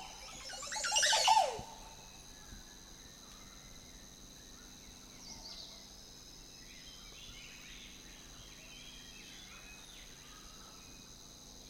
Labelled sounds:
Montezuma Oropendola (Psarocolius montezuma)
- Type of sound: song